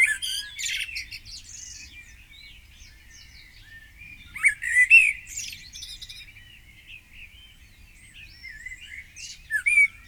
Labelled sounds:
Common Blackbird (Turdus merula)
- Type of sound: song